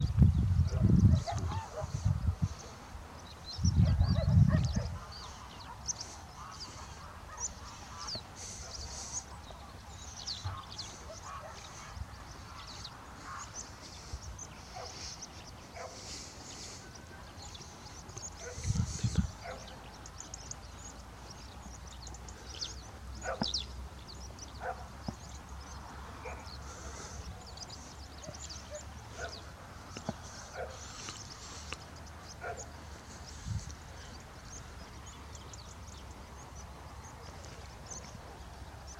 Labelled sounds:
Eurasian Skylark (Alauda arvensis)
- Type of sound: flight call
- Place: Mungialdea (near Iturribaltzaga), Bizkaia, Euskadi, Spain
- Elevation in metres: 60
- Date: 2023-10-29 08:30